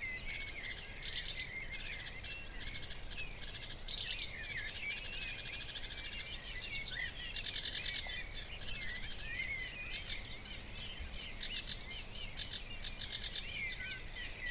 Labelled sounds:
Sedge Warbler (Acrocephalus schoenobaenus)
- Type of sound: song